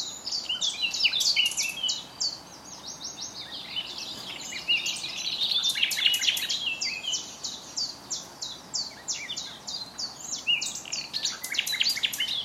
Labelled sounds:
Common Nightingale (Luscinia megarhynchos)
- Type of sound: song